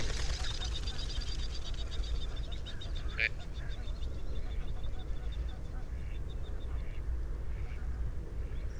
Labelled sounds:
Gadwall (Mareca strepera)
- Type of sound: flight call
- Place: Ireland (near Cahore Point), Wexford, County Wexford, Ireland
- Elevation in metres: 10
- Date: 2021-04-27 17:00